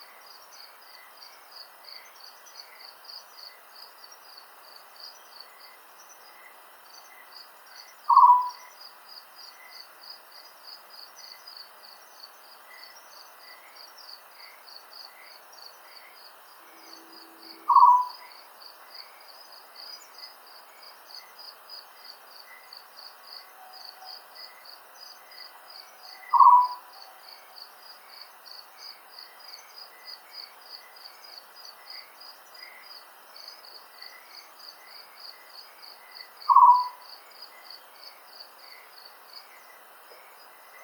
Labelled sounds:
African Scops Owl (Otus senegalensis)
- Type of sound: song